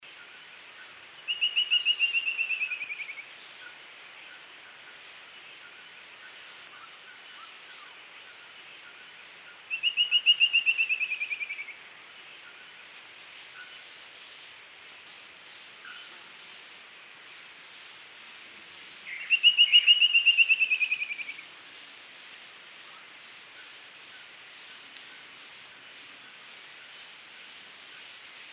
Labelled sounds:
Rufous-backed Antvireo (Dysithamnus xanthopterus)
- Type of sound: song
- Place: Rio Taquari, Parati, Rio de Janeiro, Brazil
- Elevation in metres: 860
- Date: 1997-11-01 11:05